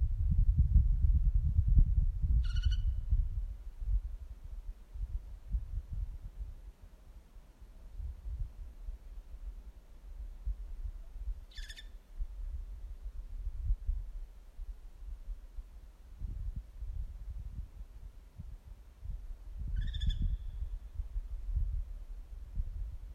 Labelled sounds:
Northern Hawk-Owl (Surnia ulula)
- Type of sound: alarm call